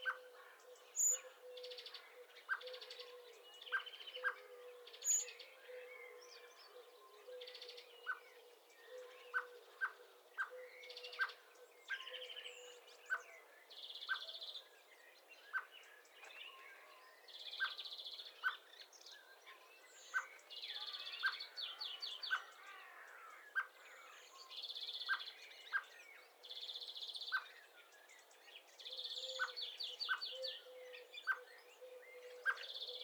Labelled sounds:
Common Blackbird (Turdus merula)